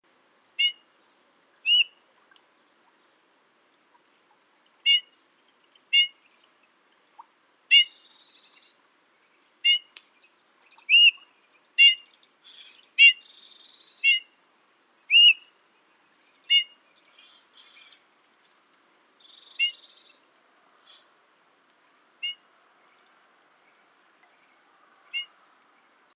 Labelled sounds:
Eurasian Bullfinch (Pyrrhula pyrrhula)
- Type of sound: call
- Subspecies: pyrrhula
- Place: Gmina Orneta (near Orneta), lidzbarski, warmińsko-mazurskie, Poland
- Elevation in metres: 50
- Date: 2016-02-12 13:00